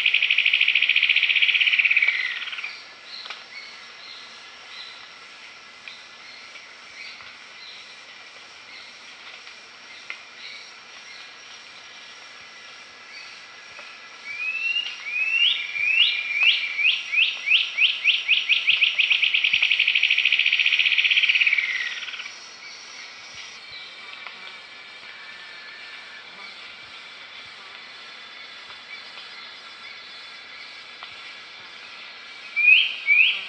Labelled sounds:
Cinereous Antshrike (Thamnomanes caesius)
- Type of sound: song